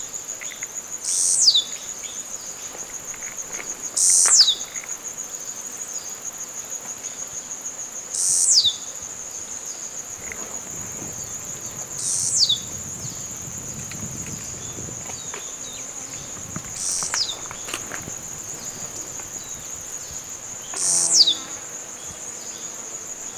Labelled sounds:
Blue-black Grassquit (Volatinia jacarina)
- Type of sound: song
- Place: Petcacab, Felipe Carrillo Puerto, Quintana Roo, Mexico
- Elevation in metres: 20
- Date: 2019-12-01 09:00